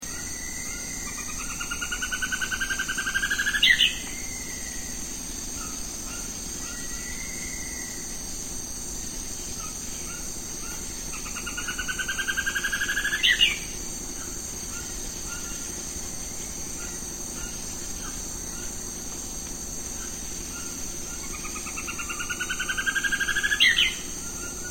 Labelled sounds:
Greyish Mourner (Rhytipterna simplex)
- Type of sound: song
- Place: Behind the aserraderos, Riberalta, Beni, Bolivia
- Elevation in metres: 135
- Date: 1995-06-15 18:00